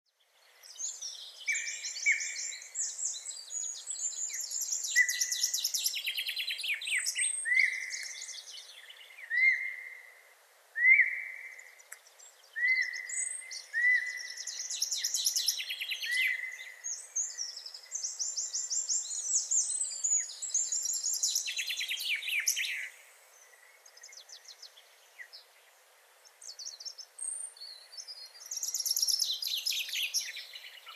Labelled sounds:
Greater Spotted Eagle (Clanga clanga)
- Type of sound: call, song
- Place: Kose vald, Harjumaa, Estonia
- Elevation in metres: 80
- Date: 2017-04-11 09:25
- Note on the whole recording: Calling in nesting area. Nest not occupied this season. Recorded from webcam Greater spotted eagle (Konnakotkas), Kose vald, Harjumaa, Estonia